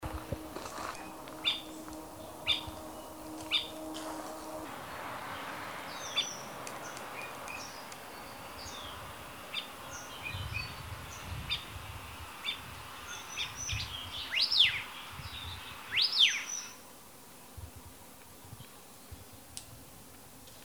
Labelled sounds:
Hawaii Elepaio (Chasiempis sandwichensis)
- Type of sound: call, song
- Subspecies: sandwichensis
- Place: Manuka State Park, Kona coast, Hawai'i (Big, United States
- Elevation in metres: 540
- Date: 2007-03-24 16:15
- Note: Same individual as last cut from site